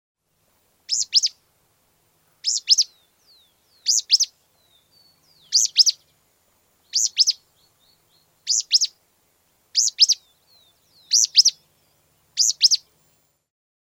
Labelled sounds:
Pale-breasted Spinetail (Synallaxis albescens)
- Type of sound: song
- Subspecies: australis
- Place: Estancia El Potrero, Gualeguaychu, Entre Rios, Argentina